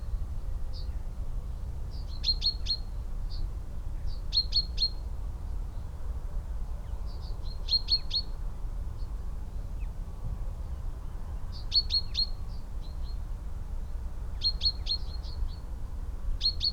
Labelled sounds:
Common Chaffinch (Fringilla coelebs)